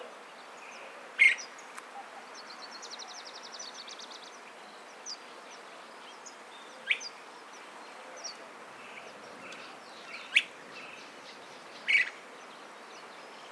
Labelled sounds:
Brown-crested Flycatcher (Myiarchus tyrannulus)
- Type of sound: call
- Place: Coon Bluff, Maricopa Co., AZ, United States
- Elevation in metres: 420
- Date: 2015-04-29 08:00
- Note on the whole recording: Same individual as XC284193. High pass filter ran and amplified